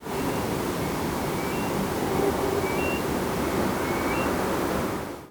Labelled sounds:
Eurasian Stone-curlew (Burhinus oedicnemus)
- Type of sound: nocturnal flight call
- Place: Santa Maria, Mato Santo Espírito(near Tavira), Tavira, Faro, Portugal
- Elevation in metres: 30
- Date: 2020-04-23 23:23